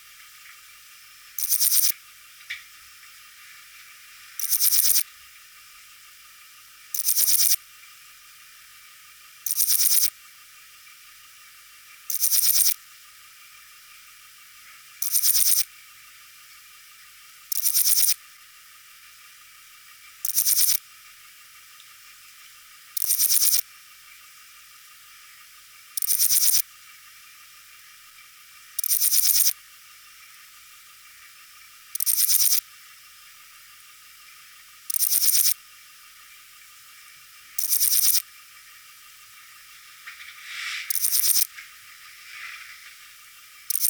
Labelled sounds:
Slim Greek Bush-cricket (Parnassiana tenuis)
- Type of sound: calling song
- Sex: male
- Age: adult
- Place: Arta, Mt. Tsoumerka above Vourgareli, Grat (21° 9' E, 39° 24' N), elev. 1850 m, coll. K.-G. Heller, M. Heller, M. Volleth, location: loc_HEL03025, Greece
- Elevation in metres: 1850
- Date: 2003-08-12 16:00
- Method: studio recording
- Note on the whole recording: original filename: PATE0304.wav